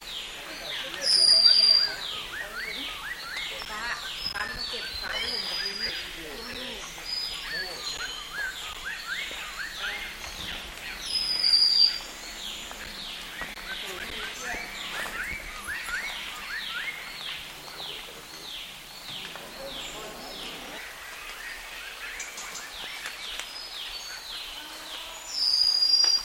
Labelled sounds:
Malayan Whistling Thrush (Myophonus robinsoni)
- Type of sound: call
- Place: Fraser's Hill, Pahang, Malaysia
- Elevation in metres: 1200
- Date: 2014-07-28 08:00